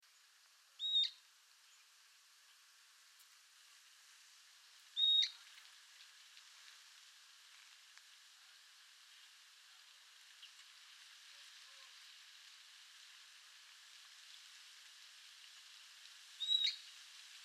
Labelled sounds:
Northern Beardless Tyrannulet (Camptostoma imberbe)
- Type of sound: call
- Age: adult
- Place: San Bernardino National Wildlife Refuge, Cochise County, Arizona, United States
- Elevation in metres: 1100
- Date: 2019-10-22 11:48
- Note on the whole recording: calls from a late bird (local breeder/migrant/dreaming of wintering?); louder in middle